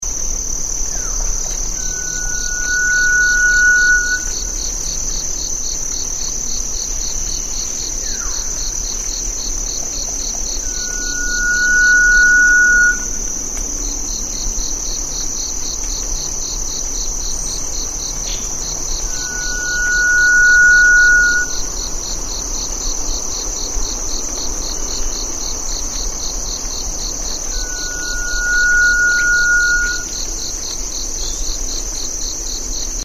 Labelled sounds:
Rail-babbler (Eupetes macrocerus)
- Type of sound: song
- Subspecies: macrocerus
- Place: Johor, Panti Forest Reserve, Ridge Trail, Malaysia
- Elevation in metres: 45
- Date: 2010-10-24 07:47
- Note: At forest edge, in undergrowth. The higher-pitched individual of two; is that a sexual difference?